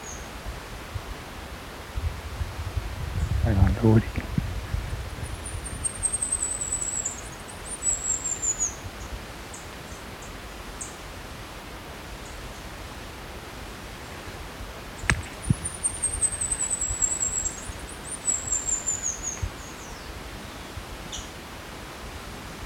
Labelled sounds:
Golden-eyed Flowerpiercer (Diglossa glauca)
- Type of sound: song